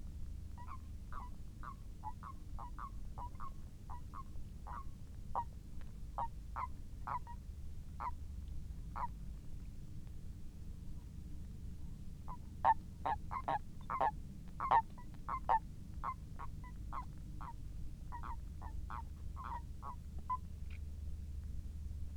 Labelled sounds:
Common Toad (Bufo bufo)
- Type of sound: advertisement call